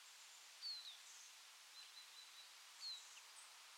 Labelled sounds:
Eurasian Siskin (Spinus spinus)
- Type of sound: flight call
- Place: Arrondissement de Lons-le-Saunier (near L'Étoile), Jura, Bourgogne-Franche-Comté, France
- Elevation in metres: 280
- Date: 2021-10-17 07:00